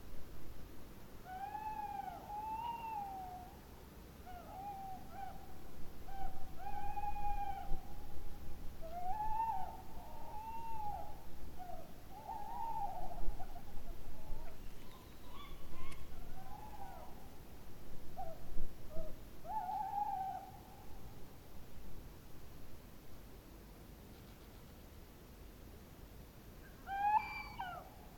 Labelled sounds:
Tawny Owl (Strix aluco)
- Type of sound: song
- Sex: female, male
- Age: adult
- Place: Peine (near Edemissen), Niedersachsen, Germany
- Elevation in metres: 60
- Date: 2021-02-26 21:55
- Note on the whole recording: Female from 00:45 on